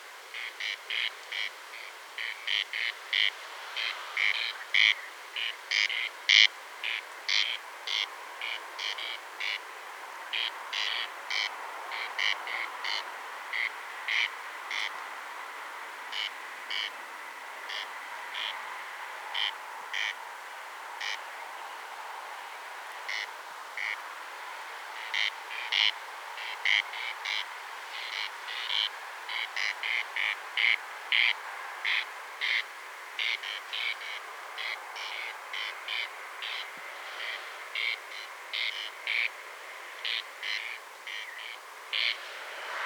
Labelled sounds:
Corn Crake (Crex crex)
- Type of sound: song
- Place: Tiercé, Maine-et-Loire, Pays de la Loire, France
- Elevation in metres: 20
- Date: 2019-05-25 02:00